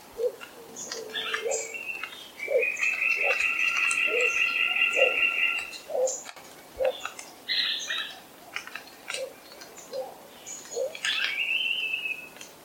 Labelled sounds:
Lineated Woodpecker (Dryocopus lineatus)
- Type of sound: song
- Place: Quintana Roo, Coba Ruins, Mexico
- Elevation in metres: 20
- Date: 2019-02-10 08:15